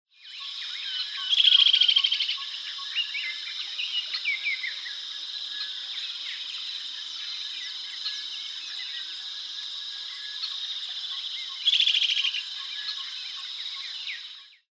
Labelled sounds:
Spectacled Weaver (Ploceus ocularis)
- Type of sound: song
- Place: Kawambwa area, Luapula province, Zambia
- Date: 2016-09-17 07:00